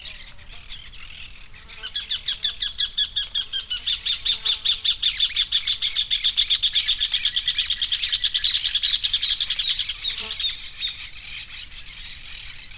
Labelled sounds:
Rufous Hornero (Furnarius rufus)
- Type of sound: song
- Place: Transpantaneira, Mato Grosso, Brazil
- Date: 2005-07-28 09:30
- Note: ID certainty 80%. (Archiv. tape 376 side B track 25 seq. B)